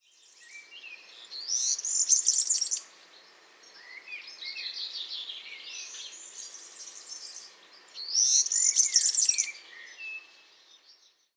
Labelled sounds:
European Serin (Serinus serinus)
- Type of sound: song
- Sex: male
- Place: Arrondissement de Prades (near Arboussols), Pyrénées-Orientales, Occitanie, France
- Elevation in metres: 600
- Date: 2022-03-19 07:03